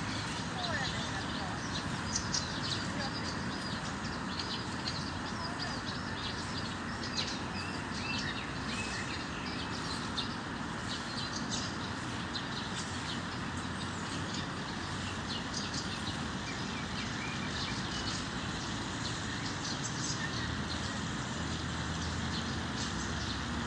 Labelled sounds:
Eurasian Reed Warbler (Acrocephalus scirpaceus)
- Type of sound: song